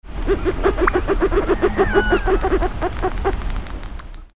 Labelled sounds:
Black-headed Duck (Heteronetta atricapilla)
- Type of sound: call
- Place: La Verdosa, 25 de Mayo, Buenos Aires, Argentina
- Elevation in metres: 25
- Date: 2001-10-20